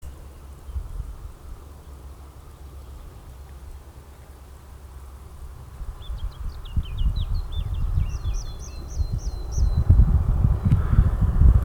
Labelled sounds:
Eurasian Blackcap (Sylvia atricapilla)
- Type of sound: song
- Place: Pretoro, Provincia di Chieti, Abruzzo, Italy
- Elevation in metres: 1600
- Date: 2017-06-25 12:00